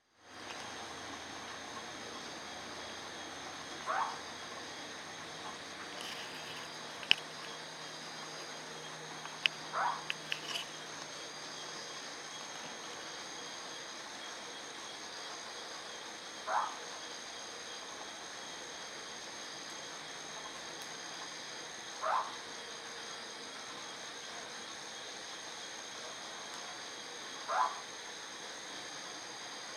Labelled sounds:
Indian Scops Owl (Otus bakkamoena)
- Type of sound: call
- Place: Kegalle, Sabaragamuwa Province, Sri Lanka
- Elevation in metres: 180
- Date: 2015-12-26 23:00
- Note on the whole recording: I could see the bird. Recording wasn't filtered